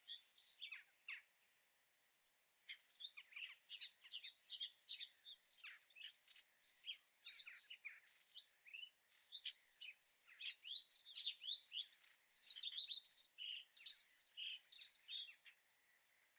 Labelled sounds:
Bluethroat (Luscinia svecica)
- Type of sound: song